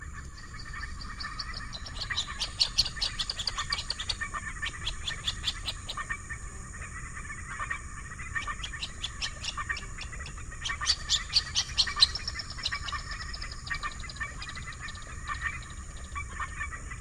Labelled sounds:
Northern Jacana (Jacana spinosa)
- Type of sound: call
- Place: Cosoleacaque, Veracruz, Mexico
- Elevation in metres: 10
- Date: 2016-08-18 08:00